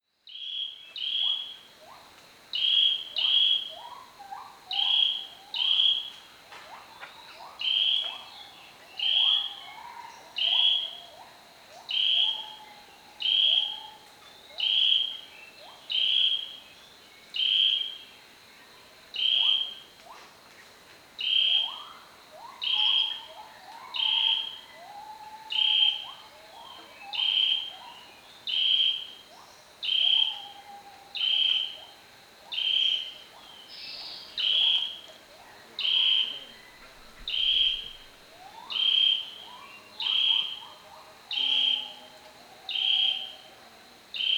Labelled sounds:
Dark-necked Tailorbird (Orthotomus atrogularis)
- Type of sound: call, duet
- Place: Khlong Suan, Khlong Saeng Wildlife Sanctuary, Suratthani Province, Thailand
- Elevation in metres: 110
- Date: 2016-03-01 07:35
- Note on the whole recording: Response to playback of a Buff-breasted Babbler alarm call on a small (~1ha) reservoir island